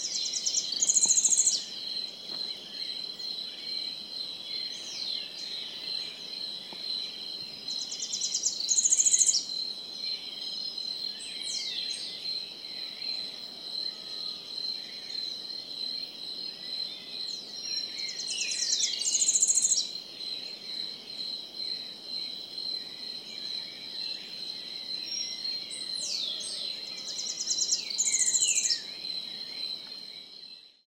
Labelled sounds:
Tropical Parula (Setophaga pitiayumi)
- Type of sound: song